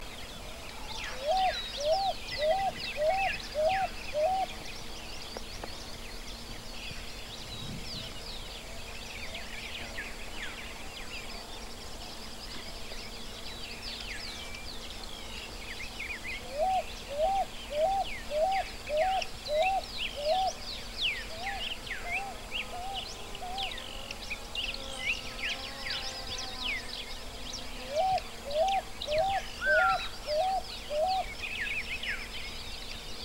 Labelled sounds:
Picui Ground Dove (Columbina picui)